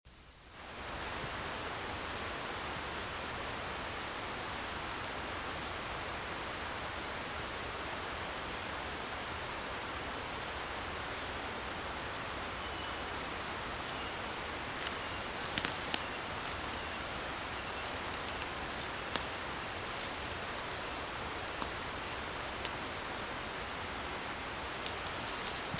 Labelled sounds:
Hooded Mountain Tanager (Buthraupis montana)
- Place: Vereda Carrizal, Sisavita, Colombia
- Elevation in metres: 2380
- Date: 2002-03-25